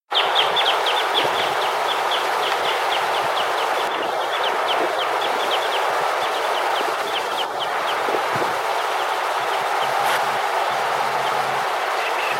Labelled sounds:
Red Crossbill (Loxia curvirostra)
- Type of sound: call
- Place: Tall Timbers County Park, Overgaard, Navajo County, Arizona, United States
- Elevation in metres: 2000
- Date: 2015-08-29 08:30
- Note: Amplification, low and high pass filters used in Audacity. Same birds as XC282632